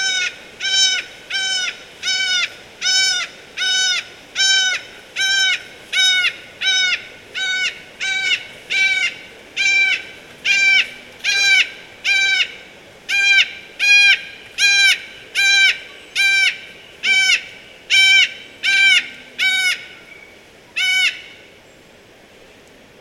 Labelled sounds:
Blue-eyed Cockatoo (Cacatua ophthalmica)
- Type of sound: call